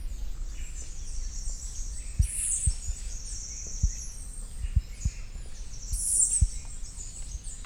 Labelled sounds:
Uniform Finch (Haplospiza unicolor)
- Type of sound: song
- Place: Antônio Dias, Minas Gerais, Brazil
- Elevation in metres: 400
- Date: 2016-07-30 10:00